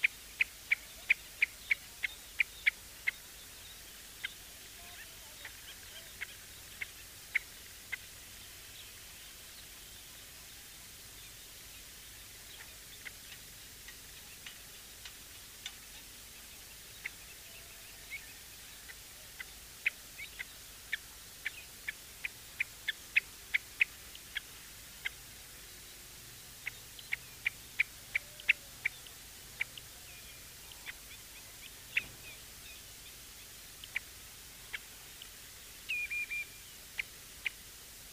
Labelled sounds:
Pied Avocet (Recurvirostra avosetta)
- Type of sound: call